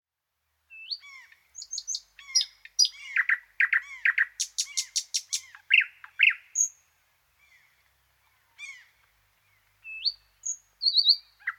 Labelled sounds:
Thrush Nightingale (Luscinia luscinia)
- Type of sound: song
- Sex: male
- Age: adult
- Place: Nyköping--Krokodilkärret, Sweden
- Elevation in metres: 0
- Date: 2022-06-10
- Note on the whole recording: Grabación realizada en horas nocturnas. El hábitat consiste en un río cercano a su desembocadura que pasa por área urbana y en cuyas orillas hay árboles de ribera y carrizal